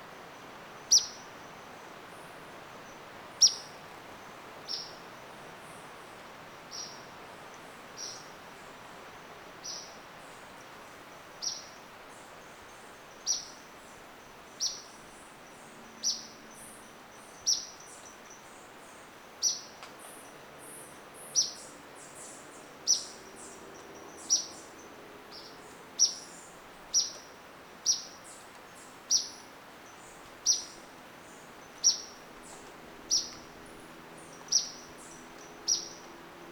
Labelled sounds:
Ornate Flycatcher (Myiotriccus ornatus)
- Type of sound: song